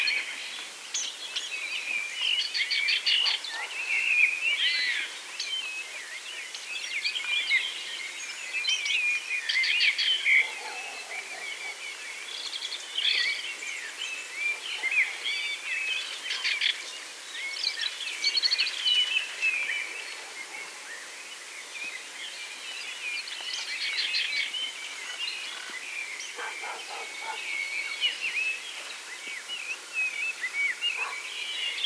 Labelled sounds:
Tree Pipit (Anthus trivialis)
- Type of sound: M call, call
- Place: Rogliano, Haute-Corse, Corse, France
- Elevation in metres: 0
- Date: 2019-04-12 07:00